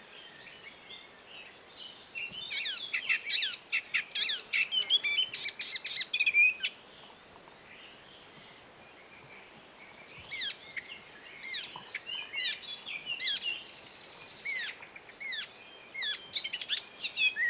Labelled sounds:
Icterine Warbler (Hippolais icterina)
- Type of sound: song